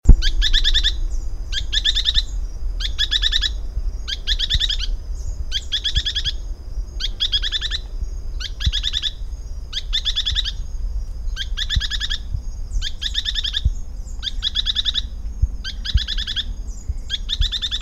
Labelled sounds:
Spix's Spinetail (Synallaxis spixi)
- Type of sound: song
- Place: Caratinga, Caratinga, Minas Gerais, Brazil
- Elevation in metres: 600
- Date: 2016-02-12 10:00